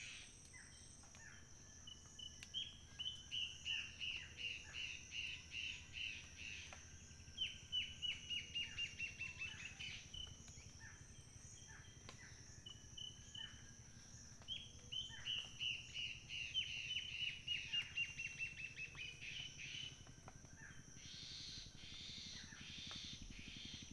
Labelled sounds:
Yellow-browed Antbird (Hypocnemis hypoxantha)
- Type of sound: chur calls and song (duets)